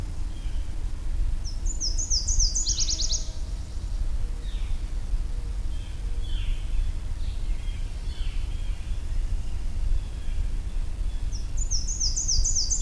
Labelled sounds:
Nashville Warbler (Leiothlypis ruficapilla)
- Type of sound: song
- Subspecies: ruficapilla
- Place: Michigan, Wagner Lake, United States
- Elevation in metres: 300
- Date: 2008-06-27